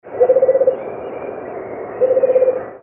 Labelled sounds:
Rufous-capped Motmot (Baryphthengus ruficapillus)
- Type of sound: song
- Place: RP Cruce Caballero, Misiones, Argentina